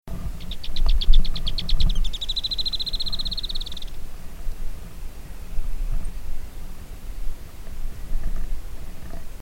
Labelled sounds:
Long-tailed Cinclodes (Cinclodes pabsti)
- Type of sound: song
- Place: Bom Jardim da Serra, Santa Catarina, Brazil
- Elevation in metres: 1400
- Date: 2009-11-21